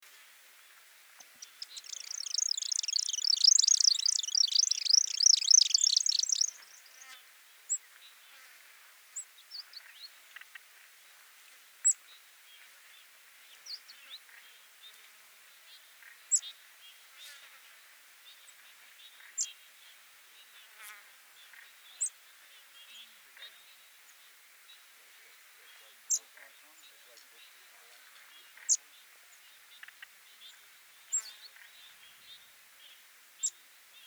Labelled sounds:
White-winged Fairywren (Malurus leucopterus)
- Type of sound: call, song
- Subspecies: leuconotus
- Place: Deniliquin, NSW, Australia
- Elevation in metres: 90
- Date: 2015-10-28 17:09